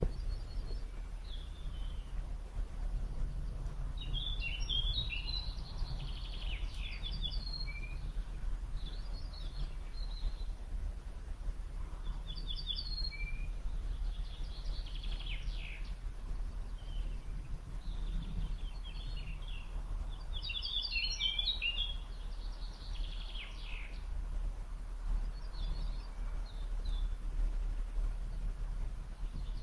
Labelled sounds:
Ortolan Bunting (Emberiza hortulana)
- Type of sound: song
- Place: Schweinfurt (near Sulzheim), Unterfranken, Bayern, Germany
- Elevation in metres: 220
- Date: 2015-05-15 18:00
- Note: The bird is singing the "Franconian" dialect! Altogether 4 singing males (2 on the recording)